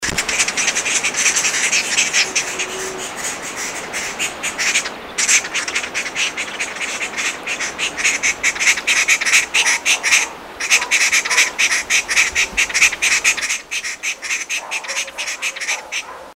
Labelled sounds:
Band-backed Wren (Campylorhynchus zonatus)
- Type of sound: call
- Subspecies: restrictus
- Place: Guatemala Parque Ecologico Jacarandes de Cayala, Guatemala
- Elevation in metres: 1400
- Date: 2013-03-03 16:00